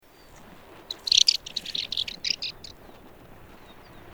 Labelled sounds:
Short-billed Miner (Geositta antarctica)
- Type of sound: call
- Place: Cerro Negro, Tierra del Fuego, XII Region, Chile
- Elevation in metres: 40
- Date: 2011-10-26 13:00